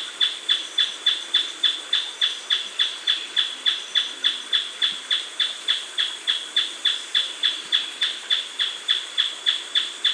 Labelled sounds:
Diamantina Tapaculo (Scytalopus diamantinensis)
- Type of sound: song